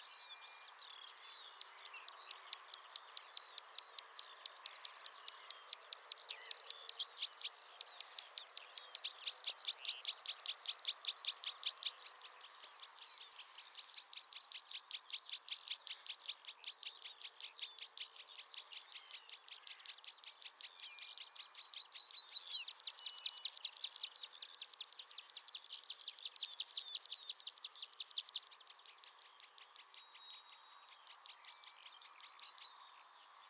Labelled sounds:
Meadow Pipit (Anthus pratensis)
- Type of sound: song
- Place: Chavenay, Yvelines, Île-de-France, France
- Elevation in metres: 130
- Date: 2020-05-02 11:00